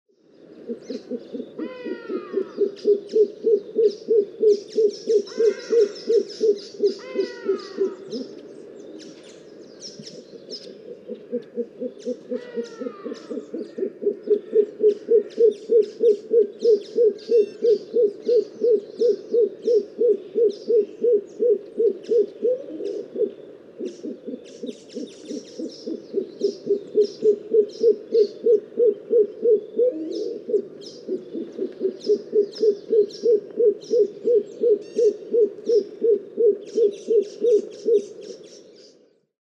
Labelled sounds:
Speckled Pigeon (Columba guinea)